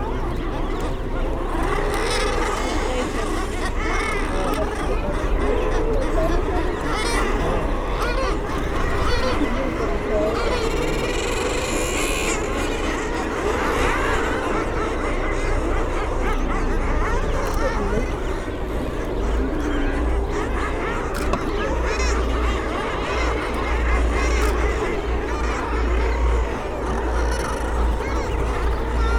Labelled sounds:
Common Murre (Uria aalge)